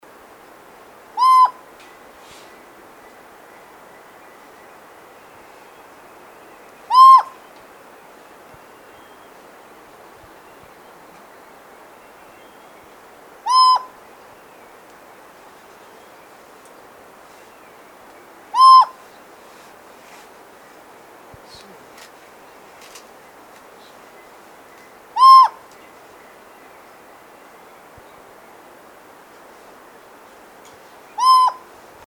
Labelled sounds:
Jocotoco Antpitta (Grallaria ridgelyi)
- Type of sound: begging call
- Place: Reserva Tapichalaca, Valladolid, Zamora-Chinchipe, Ecuador
- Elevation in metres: 2500
- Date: 2009-02-13
- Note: This was possibly a begging call of an immature bird, at the feeding area for them in the reserve, when there were at least two adults also present